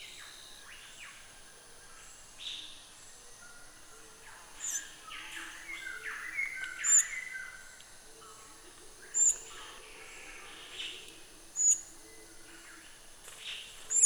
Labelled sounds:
Banggai Jungle Flycatcher (Cyornis pelingensis)
- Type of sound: call